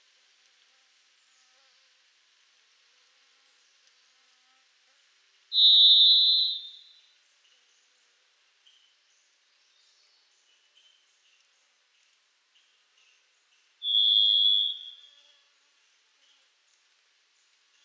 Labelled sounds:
Varied Thrush (Ixoreus naevius)
- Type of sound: song